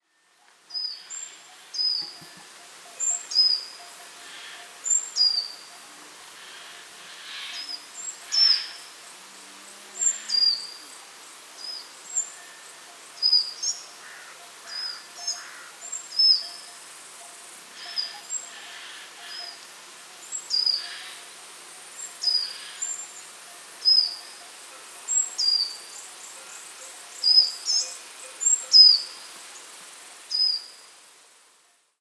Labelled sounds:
Coal Tit (Periparus ater)
- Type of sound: call
- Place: Velo Veronese, Lessinia, Verona, Veneto, Italy
- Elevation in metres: 1200
- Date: 2014-08-22 13:30